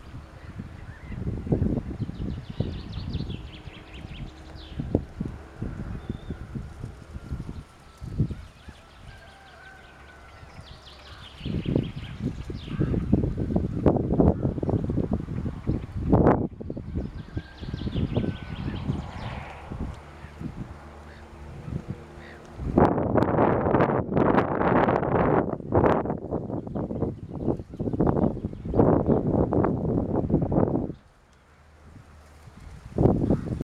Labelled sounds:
Black-headed Gull (Chroicocephalus ridibundus)